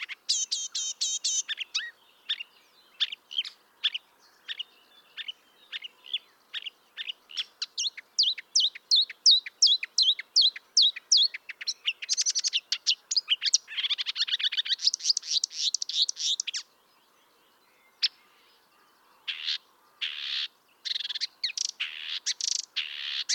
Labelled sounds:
Marsh Warbler (Acrocephalus palustris)
- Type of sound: song